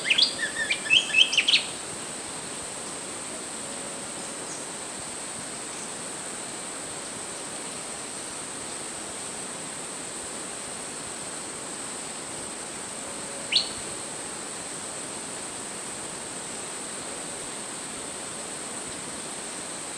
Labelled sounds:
White-bellied Fantail (Rhipidura euryura)
- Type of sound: song